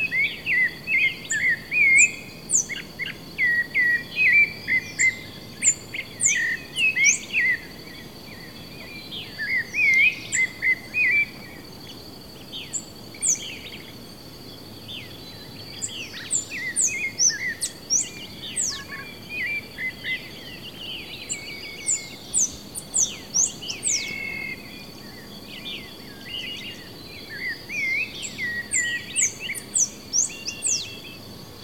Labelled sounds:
Rufous-bellied Thrush (Turdus rufiventris)
- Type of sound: song